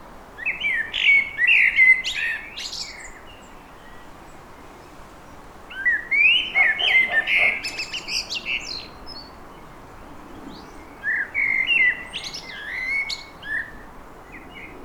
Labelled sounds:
Common Blackbird (Turdus merula)
- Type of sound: song